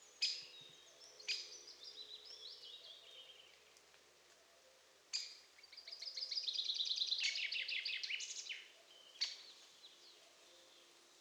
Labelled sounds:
Great Spotted Woodpecker (Dendrocopos major)
- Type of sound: call
- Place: Rochefort-en-Yvelines, Yvelines, Île-de-France, France
- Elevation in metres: 110
- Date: 2020-05-16 21:00